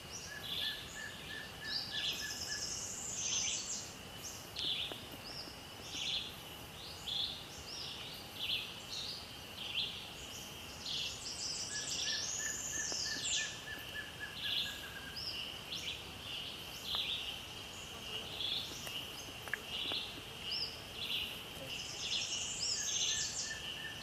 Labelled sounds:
Tropical Parula (Setophaga pitiayumi)
- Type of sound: song
- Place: PN Iguacu, Parana state, Brazil
- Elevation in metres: 220
- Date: 2023-11-21 9:44